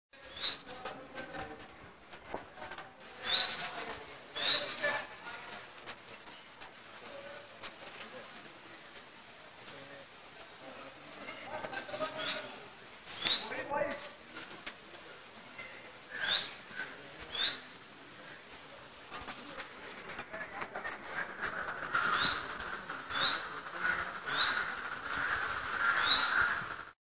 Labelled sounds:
Crested Goshawk (Accipiter trivirgatus)
- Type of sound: call
- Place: Aralam, Kannur, Kerala, India
- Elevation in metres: 70
- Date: 2014-03-08 13:00
- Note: lone bird sitting 45 feet high on a tree and making the continuous call